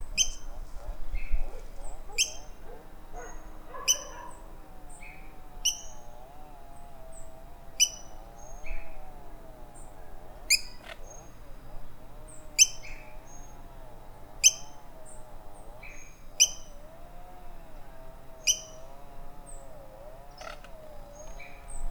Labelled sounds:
Drab-breasted Bamboo Tyrant (Hemitriccus diops)
- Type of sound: call
- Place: Lambari, State of Minas Gerais, Brazil
- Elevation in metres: 1100
- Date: 2019-06-11 16:59